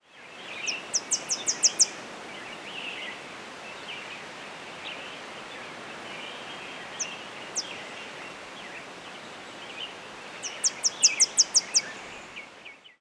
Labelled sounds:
Mauritius Fody (Foudia rubra)
- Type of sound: song
- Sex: male
- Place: Alexandra Falls, Black River Gorges National Park, Savanne District, Mauritius
- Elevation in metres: 650
- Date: 2017-10-04 17:00